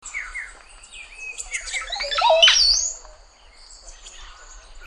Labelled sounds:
Montezuma Oropendola (Psarocolius montezuma)
- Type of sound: song
- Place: Rancho Naturalista, Costa Rica
- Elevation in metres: 900
- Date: 2004-03-08